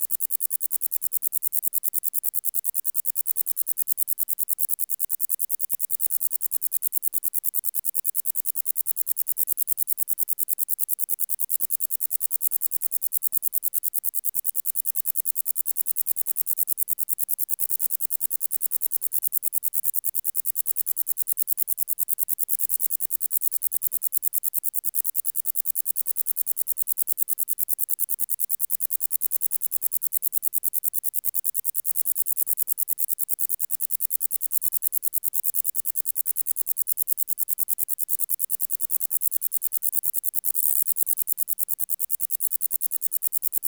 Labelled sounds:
Croatian Meadow Bush-cricket (Bicolorana kraussi)
- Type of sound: calling song